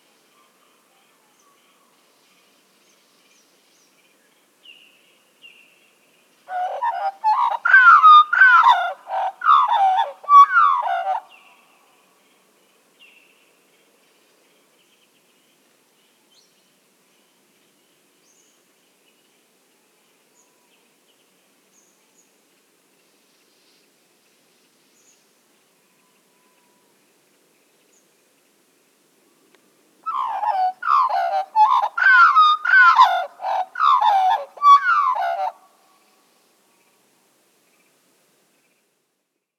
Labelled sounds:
Australian Magpie (Gymnorhina tibicen)
- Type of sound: song